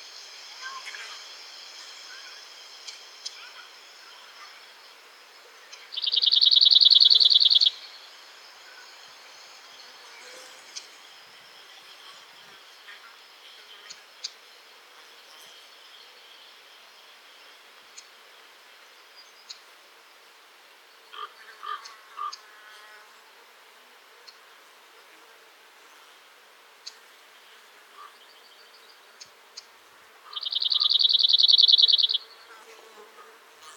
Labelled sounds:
Cirl Bunting (Emberiza cirlus)
- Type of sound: song